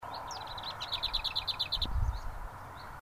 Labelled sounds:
Lesser Whitethroat (Curruca curruca)
- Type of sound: song
- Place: Arcot Pond, Northumberland, United Kingdom
- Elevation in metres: 60
- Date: 2011-04-24 08:00